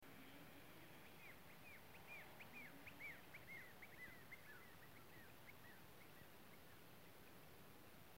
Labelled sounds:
Jameson's Snipe (Gallinago jamesoni)
- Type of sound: nocturnal flight call
- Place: Laguna Chinchilla, Saraguro, Loja, Ecuador
- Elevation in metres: 3700
- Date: 2020-10-25 05:00